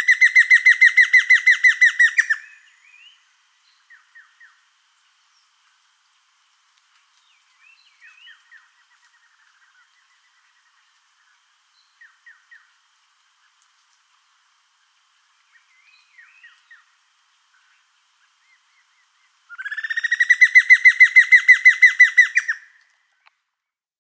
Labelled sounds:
Giant Antshrike (Batara cinerea)
- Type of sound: song